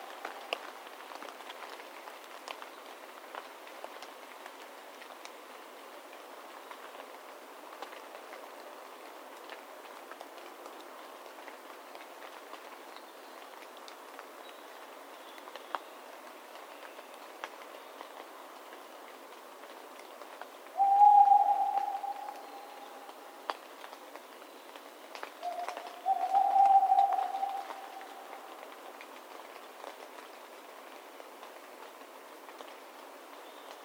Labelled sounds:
Tawny Owl (Strix aluco)
- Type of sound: song